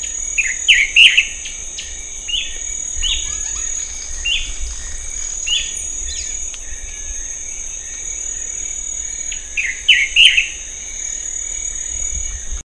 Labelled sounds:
Red-tailed Greenbul (Criniger calurus)